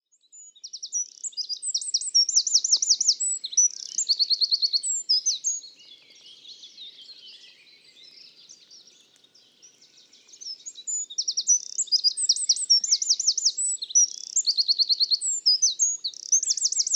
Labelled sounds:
Eurasian Wren (Troglodytes troglodytes)
- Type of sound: song
- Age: adult
- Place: Arrondissement de Vannes (near Peillac), Morbihan, Brittany, France
- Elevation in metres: 10
- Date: 2024-04-01 09:07
- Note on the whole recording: Formation sur la bioacoustique avec l'association Animal Debout, Rennes (35), France - Training about bioacoustic, with the NGO Animal Debout, Rennes (35), Brittany, France. Under the rain